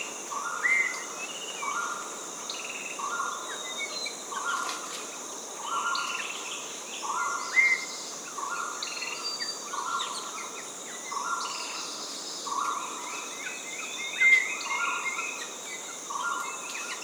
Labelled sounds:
White-cheeked Laughingthrush (Pterorhinus vassali)
- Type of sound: call